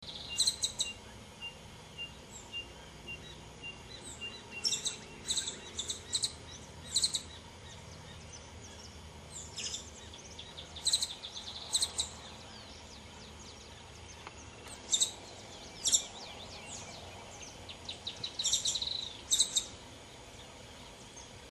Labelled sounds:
Scimitar-billed Woodcreeper (Drymornis bridgesii)
- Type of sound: alarm call
- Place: Minas, Uruguay
- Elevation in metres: 00
- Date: 2006-10-27 19:40